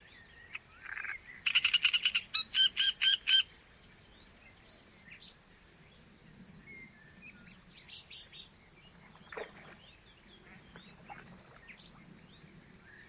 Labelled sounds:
Great Reed Warbler (Acrocephalus arundinaceus)
- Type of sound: song
- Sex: male
- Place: La Puye, Vienne, Poitou-Charentes, France
- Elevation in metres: 110
- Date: 2011-06-06 09:30